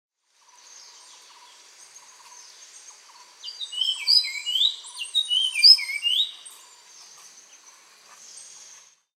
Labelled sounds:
Mountain Fulvetta (Alcippe peracensis)
- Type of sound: song
- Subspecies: peracensis
- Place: Fraser's Hill, Pahang, Malaysia
- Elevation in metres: 1200
- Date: 2019-09-12 08:30